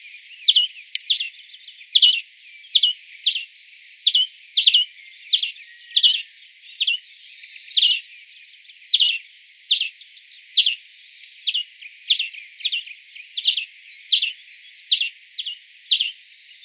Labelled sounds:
European Greenfinch (Chloris chloris)
- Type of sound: begging call
- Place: La Palme, Aude, Languedoc-Roussillon, France
- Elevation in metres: 60
- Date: 2013-06-05 07:00
- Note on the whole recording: Beggin calls of 2 juveniles of fringillidae sitting on a tree. I would think of Chloris chloris even if I did not see adults of this species in the zone while there were Serinus serinus and European Goldfinch